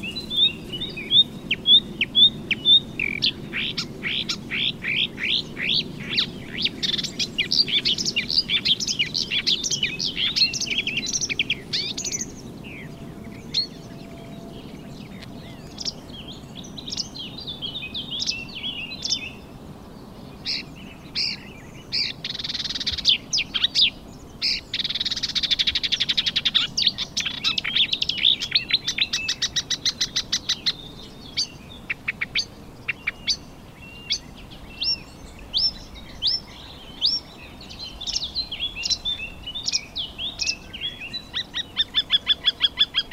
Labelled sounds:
Marsh Warbler (Acrocephalus palustris)
- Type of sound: song